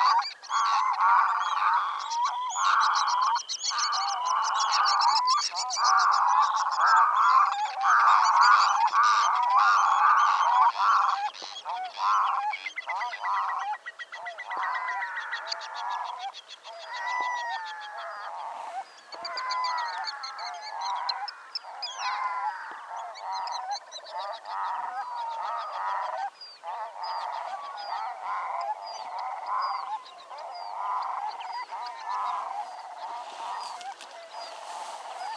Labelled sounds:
Red-throated Loon (Gavia stellata)